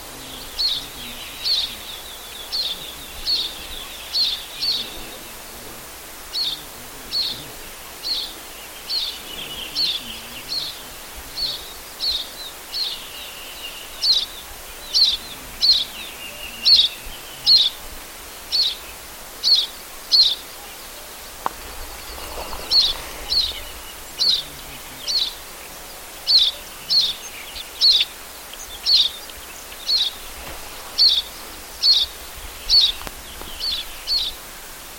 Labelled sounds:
Rock Sparrow (Petronia petronia)
- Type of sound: call
- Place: Kanda Shan Pass, Qinghai, China
- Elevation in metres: 4300
- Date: 2014-07-07 08:30